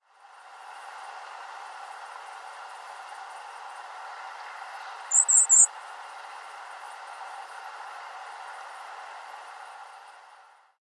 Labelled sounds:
Goldcrest (Regulus regulus)
- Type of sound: nocturnal flight call
- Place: Landsort, Nynäshamn Municipality, Stockholms län, Sweden
- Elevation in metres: 40
- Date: 2021-09-14 02:00
- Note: Recorded from lighthouse with SM4